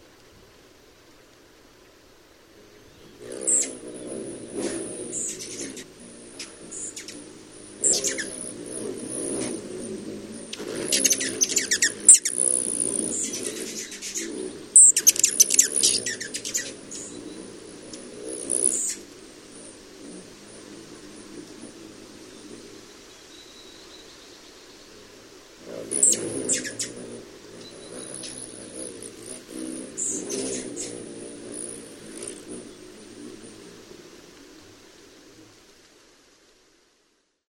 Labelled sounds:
Rufous Hummingbird (Selasphorus rufus)
- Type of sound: flight call